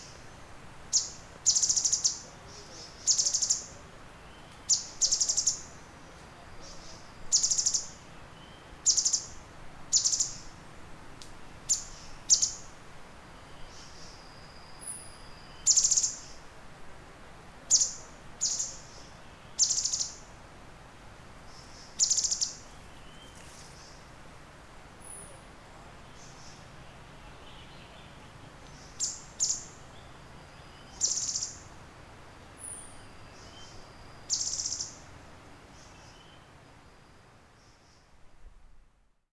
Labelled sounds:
Grey-headed Canary-flycatcher (Culicicapa ceylonensis)
- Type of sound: song